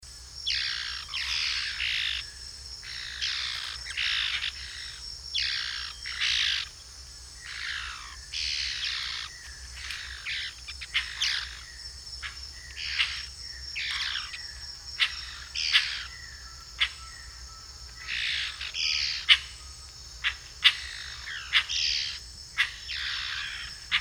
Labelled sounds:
White-plumed Antbird (Pithys albifrons)
- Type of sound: call
- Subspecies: peruvianus
- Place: Yasuní Research Station, Parque Nacional Yasuní, Orellana, Ecuador
- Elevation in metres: 250
- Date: 2010-08-23 09:00
- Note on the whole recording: 15-20 birds at a large antswarm